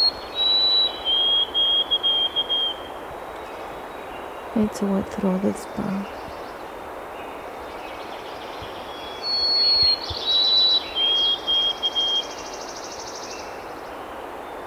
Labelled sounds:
White-throated Sparrow (Zonotrichia albicollis)
- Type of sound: song